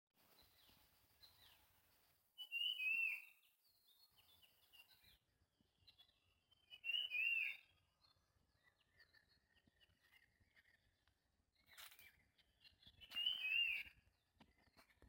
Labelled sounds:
Puff-throated Babbler (Pellorneum ruficeps)
- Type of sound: song
- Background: Cinereous Tit (Parus cinereus)
- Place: Singinawa Jungle Lodge, outskirts of Kanha Tiger Reserve, near Baihar, Balaghat, Madhya Pradesh, India
- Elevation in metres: -1170
- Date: 2020-04-27 10:30